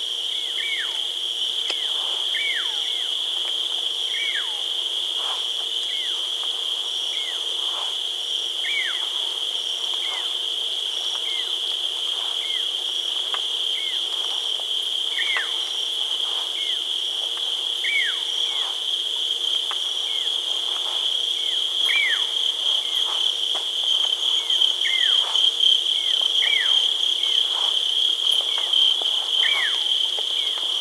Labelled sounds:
Anthony's Nightjar (Nyctidromus anthonyi)